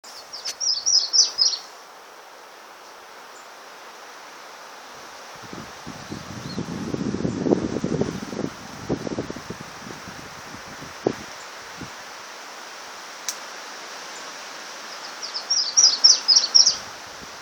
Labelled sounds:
Slate-throated Whitestart (Myioborus miniatus)
- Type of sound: song
- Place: Parque Nacional Montaña de Celaque (Sector Naranjito), Lempira, Honduras
- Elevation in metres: 1900
- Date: 2015-03-13 08:00